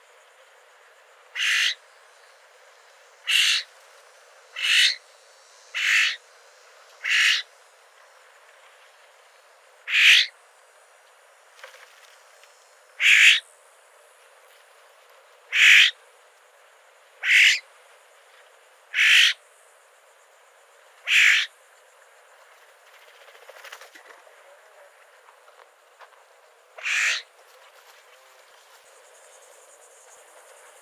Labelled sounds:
Florida Scrub Jay (Aphelocoma coerulescens)
- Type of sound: call